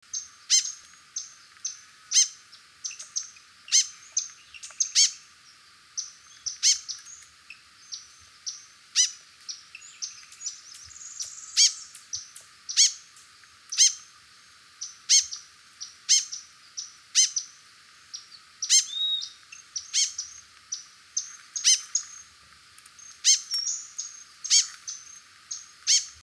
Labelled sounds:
Rufous-headed Tanager (Hemithraupis ruficapilla)
- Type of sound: call
- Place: Carlos Chagas, Minas Gerais, Brazil
- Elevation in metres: 280
- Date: 2019-09-21 06:00